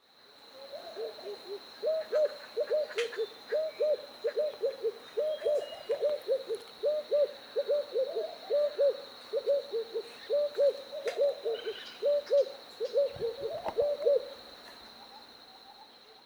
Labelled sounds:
Red-eyed Dove (Streptopelia semitorquata)
- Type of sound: song
- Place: Mako, Kédougou, Senegal
- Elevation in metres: 100
- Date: 2018-03-01 08:30